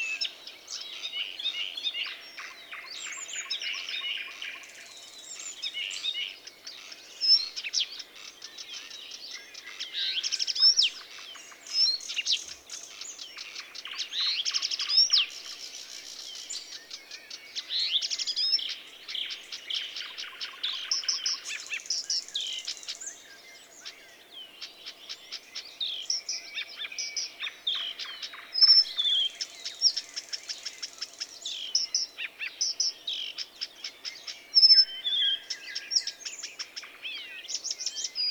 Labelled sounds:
Blyth's Reed Warbler (Acrocephalus dumetorum)